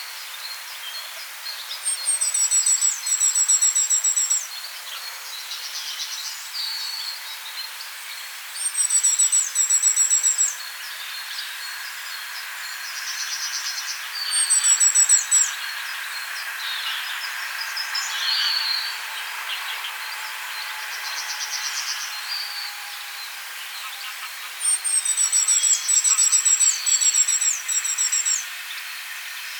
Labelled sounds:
Great Tit (Parus major)
- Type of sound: song